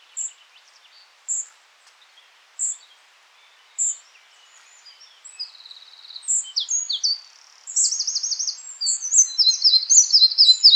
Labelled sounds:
Red-breasted Flycatcher (Ficedula parva)
- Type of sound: song